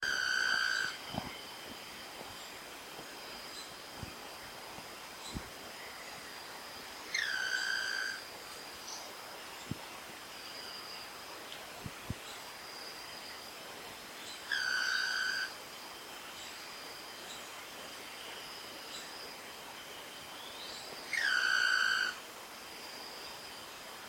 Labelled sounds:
Northern Bentbill (Oncostoma cinereigulare)
- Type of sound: call
- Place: Parque Nacional Cerro Azul Meámbar, Honduras
- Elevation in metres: 1600
- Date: 2014-04-02 06:30